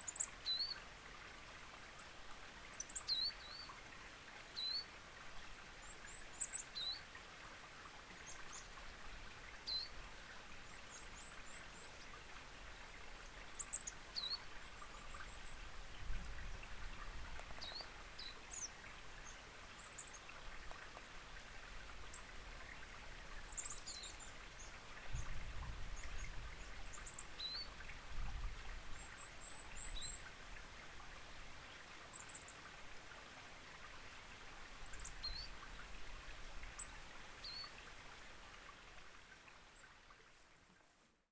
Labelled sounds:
Coal Tit (Periparus ater)
- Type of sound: call